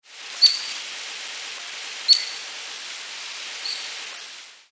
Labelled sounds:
Giant Hummingbird (Patagona gigas)
- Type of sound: song
- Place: Putre, I Region, Chile
- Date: 2001-07-29